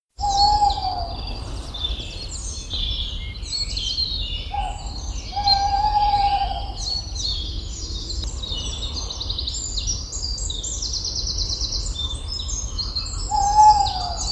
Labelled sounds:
Tawny Owl (Strix aluco)
- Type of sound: song
- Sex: male
- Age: adult
- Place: Castricum, Castricum, Noord-Holland, Netherlands
- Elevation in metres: 20
- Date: 2020-04-08 07:00